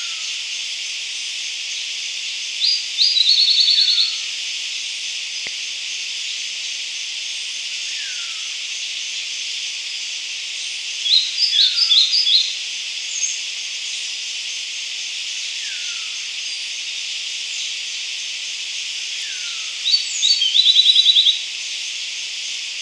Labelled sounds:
White-spectacled Warbler (Phylloscopus intermedius)
- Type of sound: song